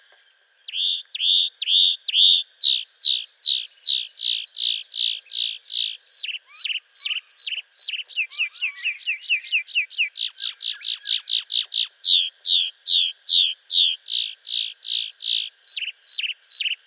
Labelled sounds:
Alpine Pipit (Anthus gutturalis)
- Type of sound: song
- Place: Near Yabogema, Ibele trail, Papua, Indonesia
- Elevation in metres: 3300
- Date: 2017-10-02 09:30